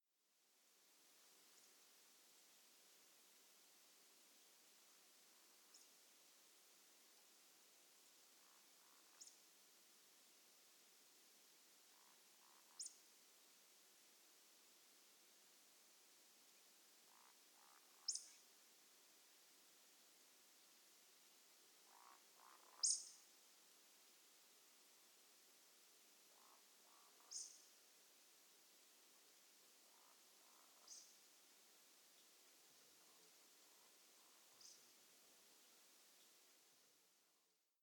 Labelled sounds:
Eurasian Woodcock (Scolopax rusticola)
- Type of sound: song
- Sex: male
- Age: adult
- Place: Pallars Sobirà (near Llavorsí), Lleida, Catalunya, Spain
- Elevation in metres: 800
- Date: 2020-06-23 23:00